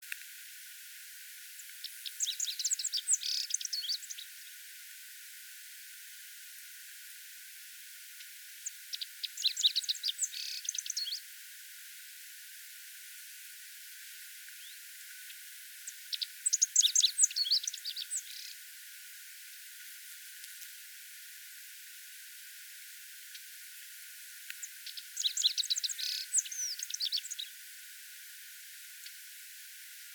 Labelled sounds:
Rock Bunting (Emberiza cia)
- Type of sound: song
- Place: Zhabagly, Tulkibas, South Kazakhstan, Kazakhstan
- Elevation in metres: 1900
- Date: 2014-05-14 11:00